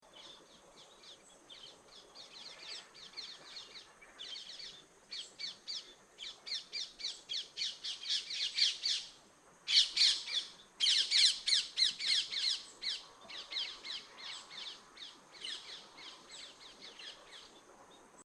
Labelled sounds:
Rose-ringed Parakeet (Psittacula krameri)
- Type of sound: call, flight call
- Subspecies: manillensis
- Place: Pashan Lake, Pune, Maharashtra, India
- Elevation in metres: 600
- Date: 2014-09-29 09:50